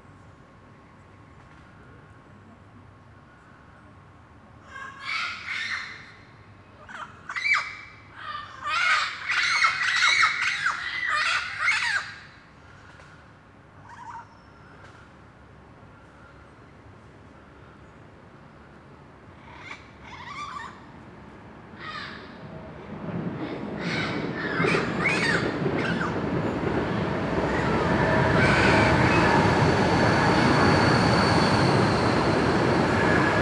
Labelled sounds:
Yellow-headed Amazon (Amazona oratrix)
- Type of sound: call